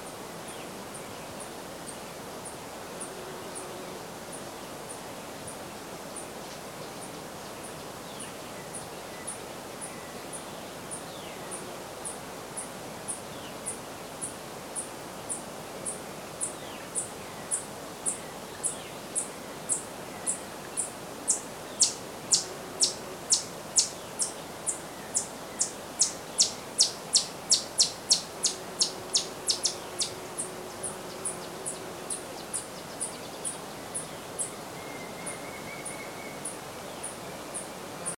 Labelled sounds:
Common Bush Tanager (Chlorospingus flavopectus)
- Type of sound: song